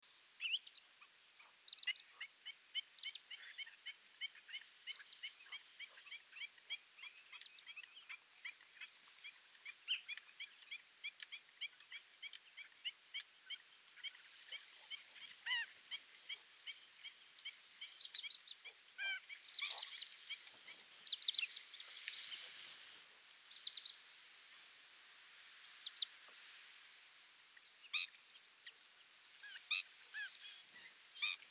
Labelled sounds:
Black-winged Stilt (Himantopus himantopus)
- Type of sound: call
- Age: adult
- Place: Chong Ming Dong Tan NR, China
- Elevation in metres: 0
- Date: 2018-04-20 8:00